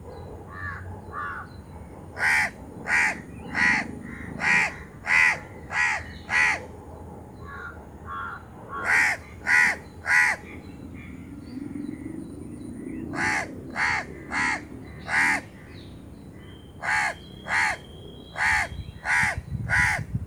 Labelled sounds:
House Crow (Corvus splendens)
- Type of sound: call